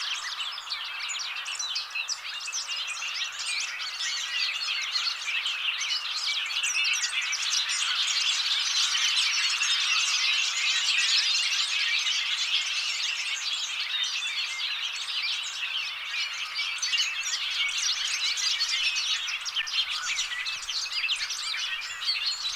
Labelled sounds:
Bobolink (Dolichonyx oryzivorus)
- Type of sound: song